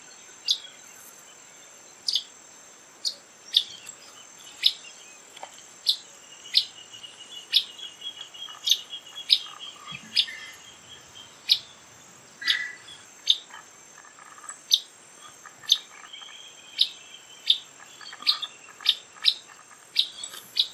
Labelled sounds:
Greater Thornbird (Phacellodomus ruber)
- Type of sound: call, song
- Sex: female, male
- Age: adult
- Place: Firminópolis, Goiás, Brazil
- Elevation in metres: 600
- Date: 2022-03-18 7:47